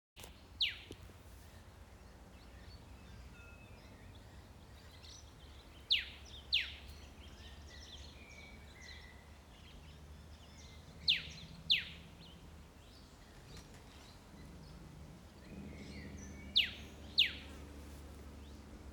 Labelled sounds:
Eastern Yellow Robin (Eopsaltria australis)
- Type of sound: call
- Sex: male
- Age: adult
- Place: Newstead, Mount Alexander Shire, Victoria, Australia
- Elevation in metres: 220
- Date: 2023-11-10 18:00
- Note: Multiple species seen and recorded walking along the river. Good weather, no wind